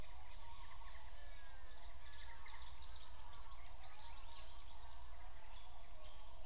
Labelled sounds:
Red-backed Fairywren (Malurus melanocephalus)
- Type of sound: song
- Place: NBF10, Kakadu, West Arnhem Shire, Northern Territory, Australia
- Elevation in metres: 30
- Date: 2018-04-17 6:50